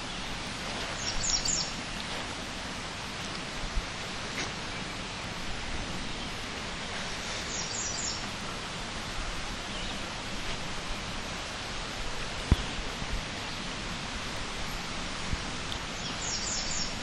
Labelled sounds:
American Redstart (Setophaga ruticilla)
- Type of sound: song